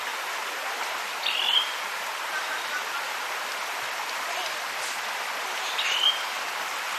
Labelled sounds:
Dark-necked Tailorbird (Orthotomus atrogularis)
- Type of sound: call
- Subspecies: nitidus
- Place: 野象谷二期栈道, Xishuangbanna Dai Autonomous Prefecture, Yunnan, China
- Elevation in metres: 800
- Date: 2024-02-03 15:04